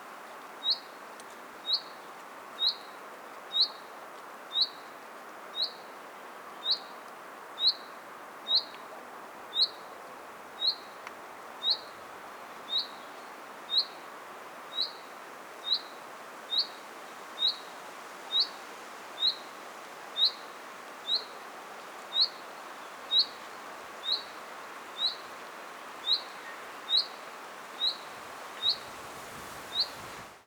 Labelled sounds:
Common Chaffinch (Fringilla coelebs)
- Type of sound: call